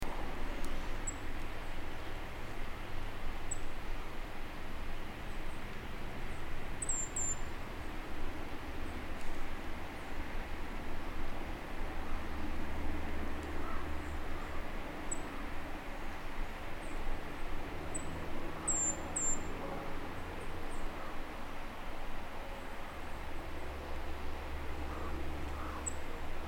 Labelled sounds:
Brown Creeper (Certhia americana)
- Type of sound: call
- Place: Cowichan Bay, Duncan, Vancouver Island, BC, Canada
- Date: 2013-02-23 13:15